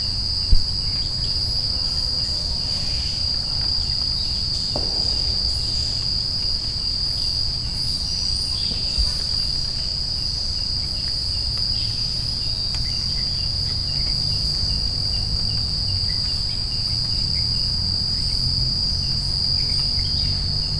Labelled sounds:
Gymnogryllus angustus
- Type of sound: calling song
- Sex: male
- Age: adult
- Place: Java, West Java, Bogor, Kebun Raya, Indonesia
- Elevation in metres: 250
- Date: 1995-02-08 19:00
- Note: Filename: 2451_3gy.wav; light: dark; tape no.: D29; filter: cut below 500 Hz; zwischen 2 Regen